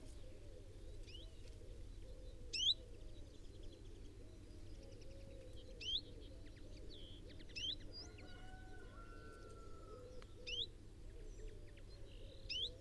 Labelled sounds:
Common Chiffchaff (Phylloscopus collybita)
- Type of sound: call
- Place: Ryedale District (near Helperthorpe), North Yorkshire, England, United Kingdom
- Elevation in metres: 80
- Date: 2016-07-17 05:48